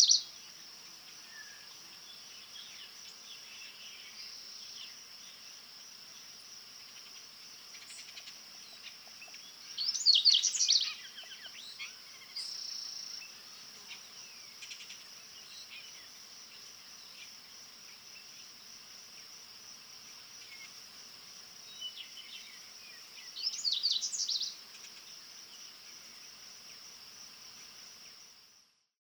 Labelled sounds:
Lazuli Bunting (Passerina amoena)
- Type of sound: song